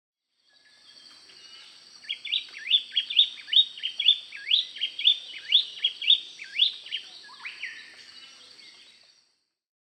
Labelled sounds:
Macleay's Honeyeater (Xanthotis macleayanus)
- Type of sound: song
- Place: Julatten, Mareeba Shire, Queensland, Australia
- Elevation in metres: 460
- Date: 2020-01-14 08:30